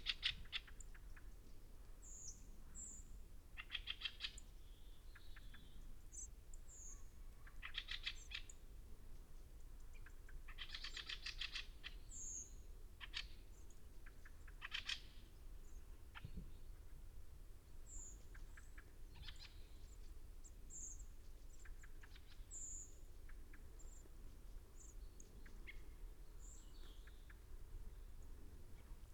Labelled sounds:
Fieldfare (Turdus pilaris)
- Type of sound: call